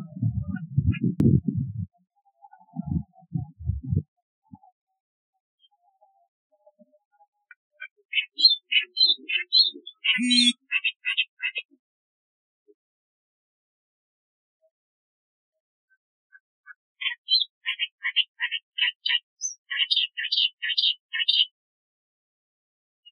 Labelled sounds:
Clamorous Reed Warbler (Acrocephalus stentoreus)
- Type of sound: song